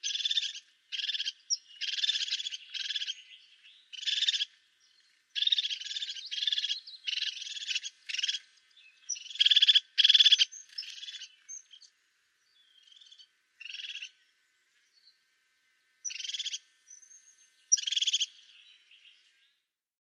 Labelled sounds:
European Crested Tit (Lophophanes cristatus)